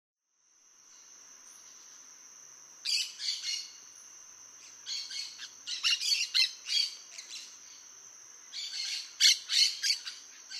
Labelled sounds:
Orange-chinned Parakeet (Brotogeris jugularis)